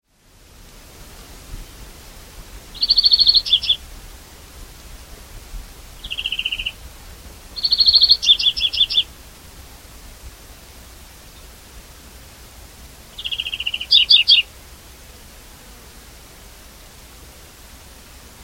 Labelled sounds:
European Greenfinch (Chloris chloris)
- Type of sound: song
- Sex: male
- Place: Belotrup, Strelcha, Pazardzhik Province, Bulgaria
- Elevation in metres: 650
- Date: 2015-07-16 19:17